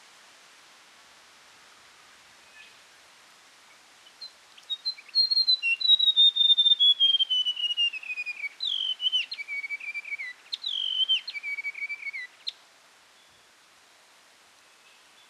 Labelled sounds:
White-throated Gerygone (Gerygone olivacea)
- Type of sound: song